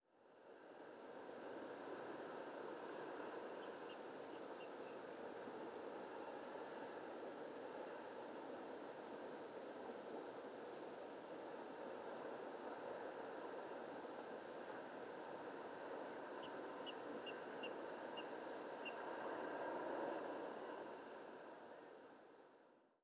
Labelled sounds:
Water Rail (Rallus aquaticus)
- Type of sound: nocturnal flight call
- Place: Landsort, Nynäshamn Municipality, Stockholms län, Sweden
- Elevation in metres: 10
- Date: 2023-04-18 02:00